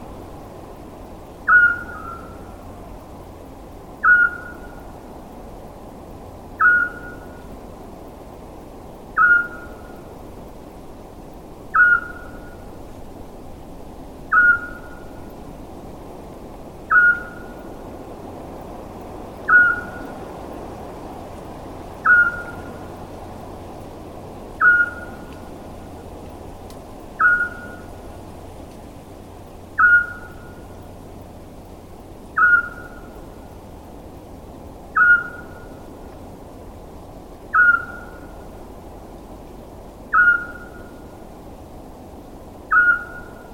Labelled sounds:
Eurasian Scops Owl (Otus scops)
- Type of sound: song